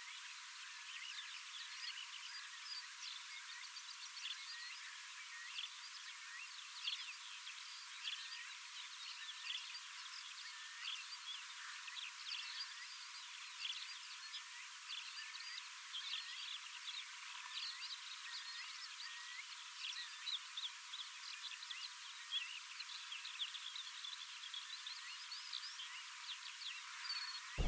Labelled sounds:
Tawny Pipit (Anthus campestris)
- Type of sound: song